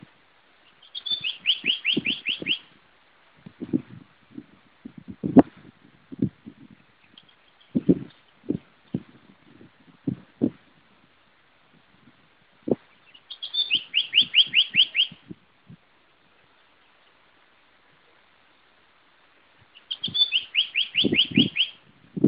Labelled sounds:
Black-headed Cuckooshrike (Lalage melanoptera)
- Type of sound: Song
- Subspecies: sykesi
- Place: Anaikatti, Coimbatore, India
- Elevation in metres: 600
- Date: 2012-06-06